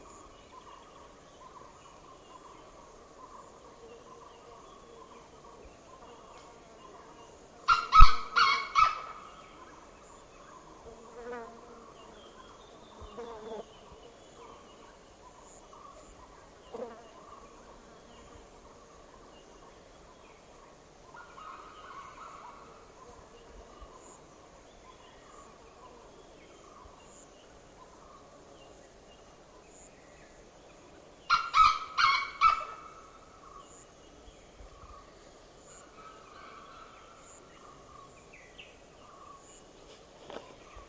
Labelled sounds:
Grey Junglefowl (Gallus sonneratii)
- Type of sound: song
- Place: Tamhini, Pune, India
- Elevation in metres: 600
- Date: 2011-04-09 18:47